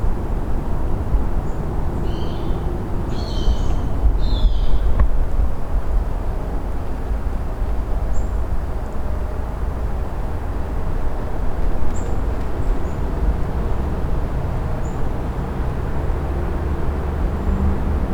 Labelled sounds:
Cooper's Hawk (Accipiter cooperii)